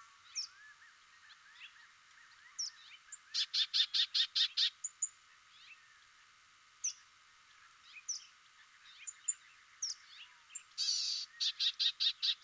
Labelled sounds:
Black-tailed Gnatcatcher (Polioptila melanura)
- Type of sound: song